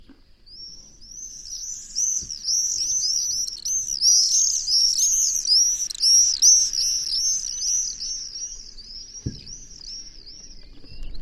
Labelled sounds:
Common Swift (Apus apus)
- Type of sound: flight call
- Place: Prieuré de Marcevol, Arboussols, Pyrénées-Orientales, Occitanie, France
- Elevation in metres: 550
- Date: 2017-05-27 21:00
- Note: wildtronics mono amplified DR05 AT LEAST TWO BIRDS CALLING